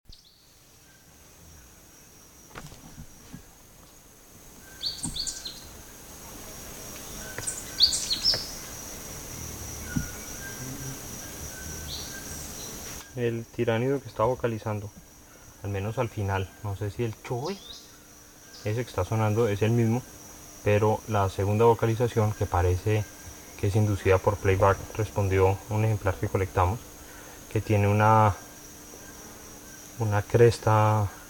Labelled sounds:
Forest Elaenia (Myiopagis gaimardii)
- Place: PNN Chiribiquete, cunaré- Amú, Colombia
- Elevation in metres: 350
- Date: 2001-01-02